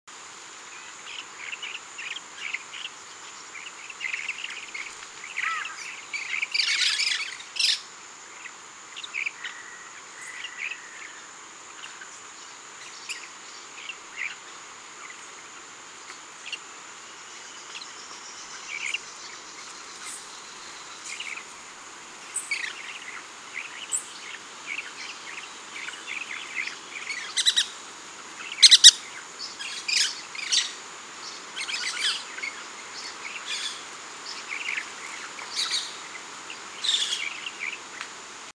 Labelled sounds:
Pfrimer's Parakeet (Pyrrhura pfrimeri)
- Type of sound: call
- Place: Nova Roma, Goiás State, Brazil
- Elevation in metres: 650
- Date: 2002-02-07 11:34
- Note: road from Nova Roma to Iaciara - on one side rocky hills with semi-deciduous woodland, on the other farmland - same flock as recorded in XC235088